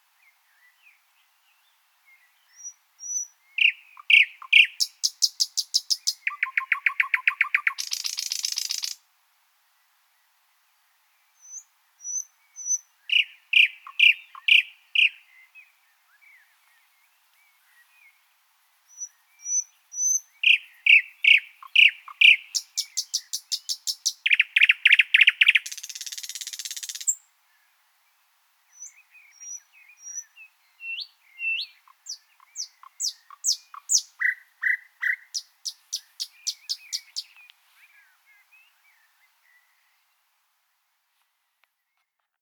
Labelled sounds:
Thrush Nightingale (Luscinia luscinia)
- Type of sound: song